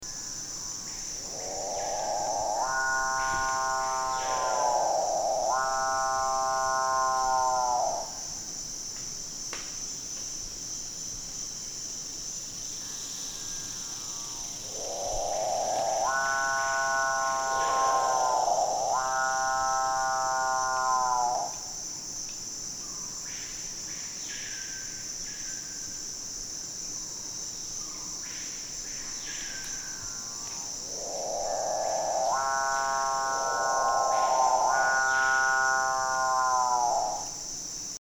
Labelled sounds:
Capuchinbird (Perissocephalus tricolor)
- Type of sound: song
- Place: Saracá Taquera National Forest, State of Pará, Brazil
- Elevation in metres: 170
- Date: 2020-11-02 09:00